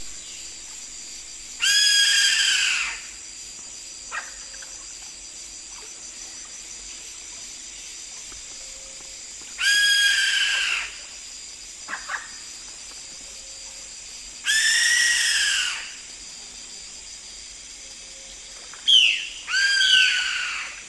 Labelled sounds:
Black Caracara (Daptrius ater)
- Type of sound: call
- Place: Yarina Lodge, Rio Napo, Orellana, Ecuador
- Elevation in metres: 320
- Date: 2017-01-17 15:30
- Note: 20 meters up in bare tree beside small river